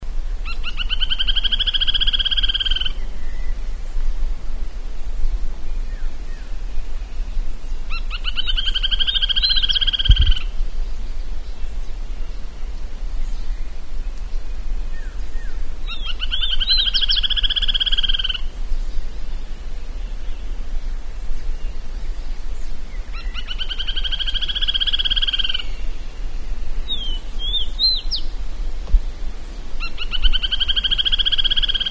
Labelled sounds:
Cinereous-breasted Spinetail (Synallaxis hypospodia)
- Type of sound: song
- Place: Pousada Kuryala, MT, Brazil
- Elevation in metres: 190
- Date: 2008-12-01 11:33
- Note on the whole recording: natural song, in scrubby capoeira